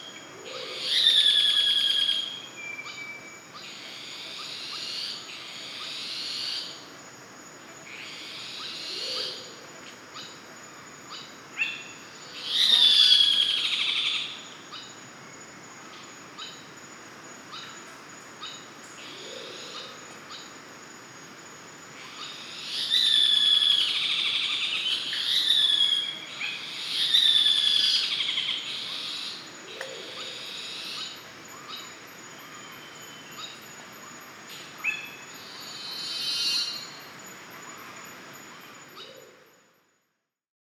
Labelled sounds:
Shining Flycatcher (Myiagra alecto)
- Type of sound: call